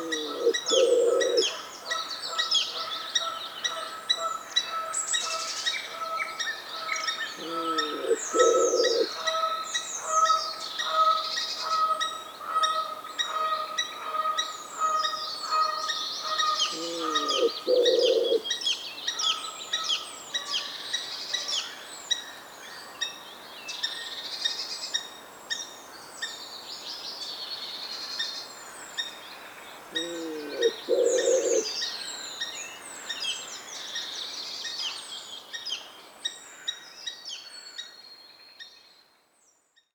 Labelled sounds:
Eurasian Hobby (Falco subbuteo)